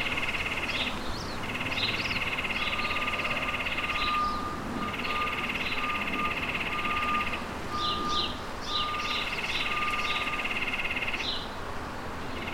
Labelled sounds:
Red-breasted Nuthatch (Sitta canadensis)
- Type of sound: near nest site Recorded on a Marantz PMD661 recorder using a Sennheiser ME66 microphone. playback-used:no